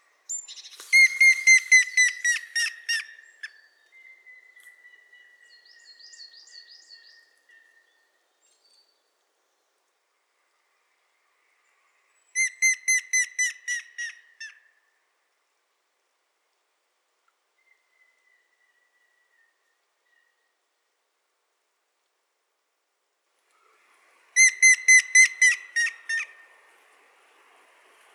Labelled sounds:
Grey-headed Woodpecker (Picus canus)
- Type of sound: song